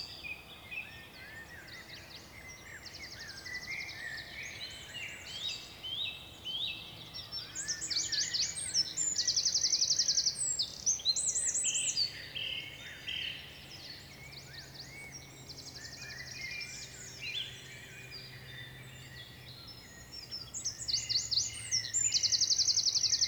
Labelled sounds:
Eurasian Wren (Troglodytes troglodytes)
- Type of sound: song